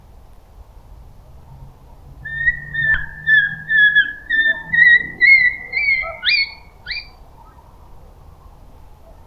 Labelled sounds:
Eurasian Pygmy Owl (Glaucidium passerinum)
- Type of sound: call
- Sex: female
- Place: Uppsala, Uppsala län, Sweden
- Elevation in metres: 40
- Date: 2021-11-06 16:20
- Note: Autumn call